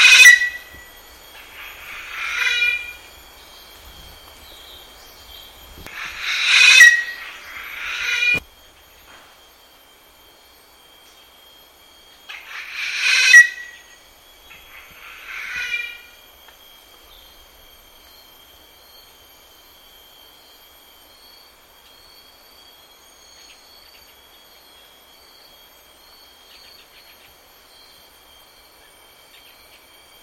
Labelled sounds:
Malayan Black Magpie (Platysmurus leucopterus)